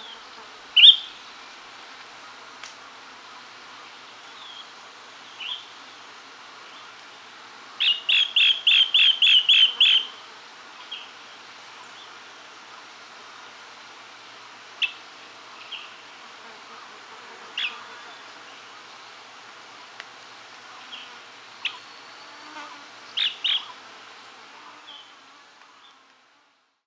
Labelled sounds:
Chestnut-headed Bee-eater (Merops leschenaulti)
- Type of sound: call
- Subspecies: leschenaulti
- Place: KM34.5 Ridge Fork, Doi Inthanon National Park, Thailand
- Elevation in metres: 1600
- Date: 2021-03-25 12:28